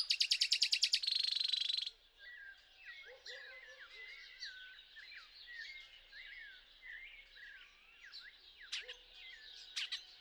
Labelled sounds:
White-throated Towhee (Melozone albicollis)
- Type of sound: song